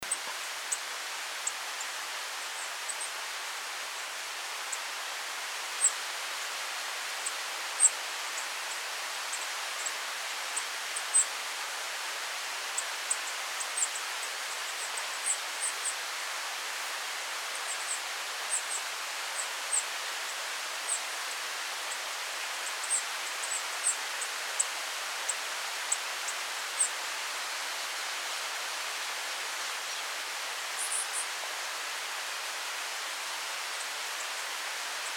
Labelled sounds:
Yellow-scarfed Tanager (Iridosornis reinhardti)
- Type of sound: call
- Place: Bosque Unchog, Huanuco dept., Peru
- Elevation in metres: 3250
- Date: 2012-06-11 08:45
- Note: Natural vocalizations from two birds amid a mixed-species flock in heavily moss-festooned humid cloudforest near stream; perched 3-5m up. Photo: